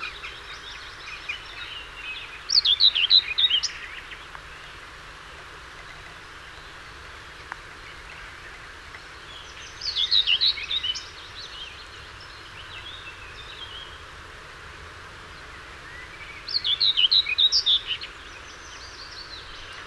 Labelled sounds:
Common Whitethroat (Curruca communis)
- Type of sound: song